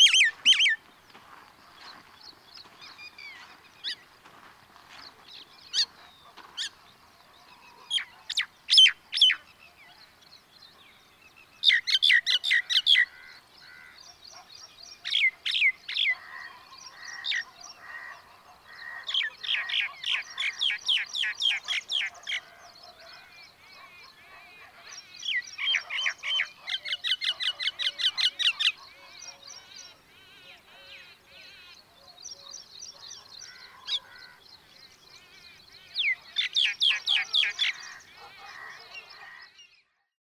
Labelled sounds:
Common Myna (Acridotheres tristis)